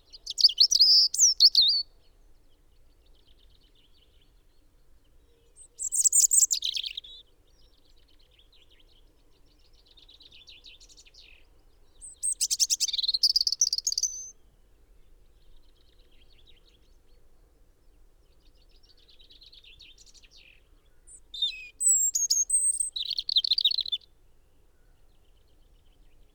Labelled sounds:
European Robin (Erithacus rubecula)
- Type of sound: song